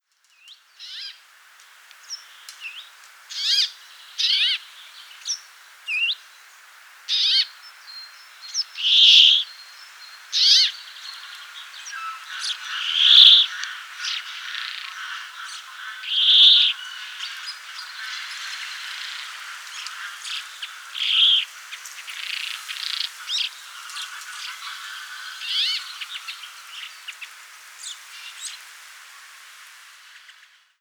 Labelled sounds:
Brambling (Fringilla montifringilla)
- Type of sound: call, song
- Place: Castricum, Castricum, Noord-Holland, Netherlands
- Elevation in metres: 10
- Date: 2019-04-09 09:30